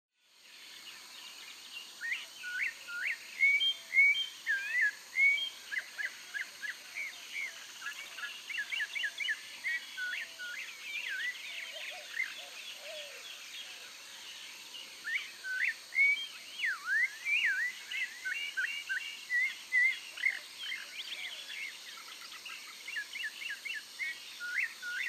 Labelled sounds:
Clay-colored Thrush (Turdus grayi)
- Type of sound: song
- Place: San Ygnacio, Zapata Co, Texas, United States
- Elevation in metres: 90
- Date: 2015-05-11 06:50
- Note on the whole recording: at dawn in small trees along river